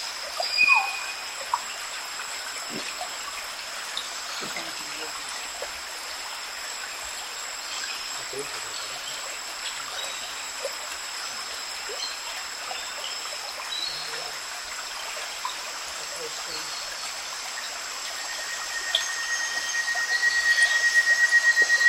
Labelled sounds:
Shining Flycatcher (Myiagra alecto)
- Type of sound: song